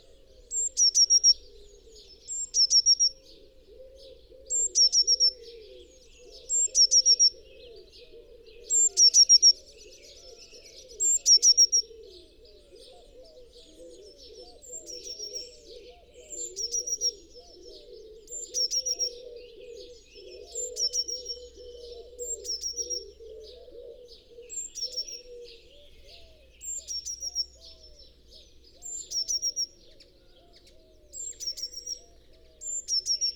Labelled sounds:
Eurasian Blue Tit (Cyanistes caeruleus)
- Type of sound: call
- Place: Ryedale District (near Helperthorpe), North Yorkshire, England, United Kingdom
- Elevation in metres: 80
- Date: 2016-06-07 05:13